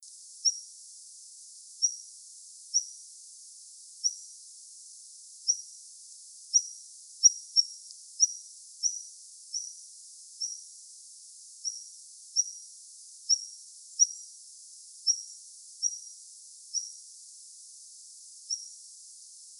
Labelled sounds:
Black Redstart (Phoenicurus ochruros)
- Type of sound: alarm
- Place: Augsburg, Siebentischwald, east Siebenbrunner Quellflur, Germany
- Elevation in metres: 500
- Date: 2014-11-01 09:30
- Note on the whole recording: (?-migrating bird) --in mixed forest